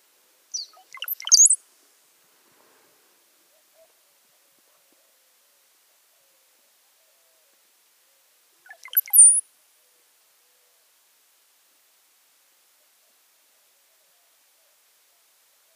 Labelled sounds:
Brown-headed Cowbird (Molothrus ater)
- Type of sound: song